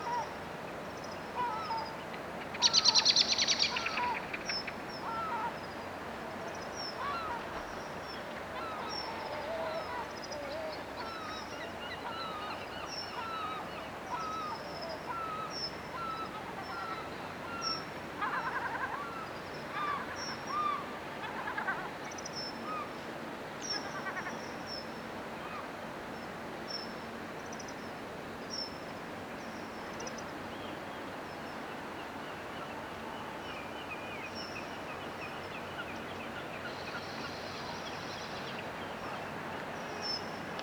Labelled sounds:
European Herring Gull (Larus argentatus)
- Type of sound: nocturnal flight call